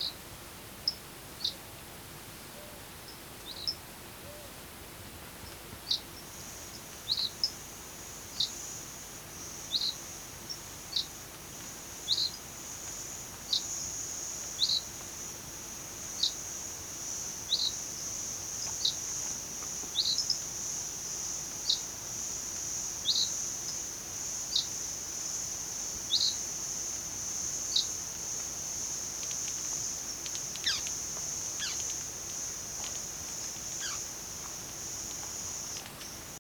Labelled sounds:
Rufous-breasted Chat-Tyrant (Ochthoeca rufipectoralis)